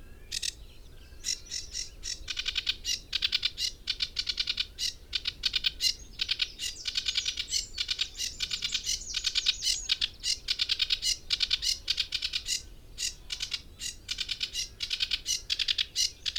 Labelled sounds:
Sedge Warbler (Acrocephalus schoenobaenus)
- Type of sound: song